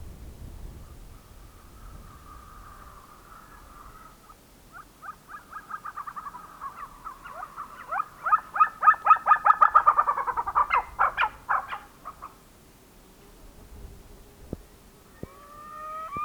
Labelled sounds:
Tibetan Snowcock (Tetraogallus tibetanus)
- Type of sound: call